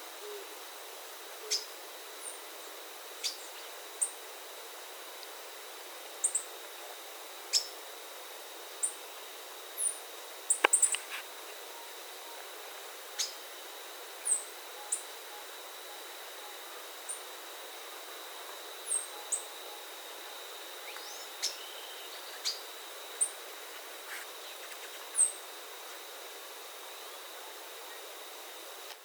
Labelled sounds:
Silver-beaked Tanager (Ramphocelus carbo)
- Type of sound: call